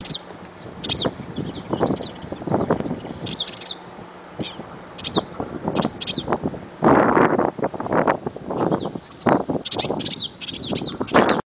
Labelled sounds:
Brown-and-yellow Marshbird (Pseudoleistes virescens)
- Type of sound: call
- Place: Marambaia, Rio Grande, Rio Grande do Sul, Brazil
- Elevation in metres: 2
- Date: 2009-04-18